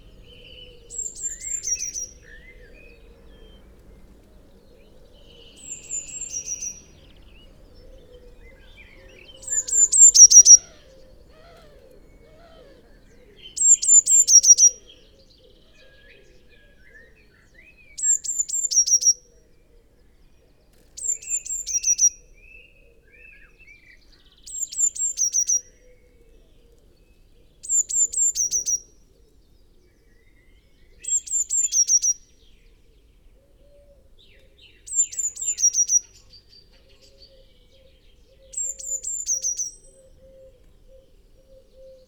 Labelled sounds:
Eurasian Blue Tit (Cyanistes caeruleus)
- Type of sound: song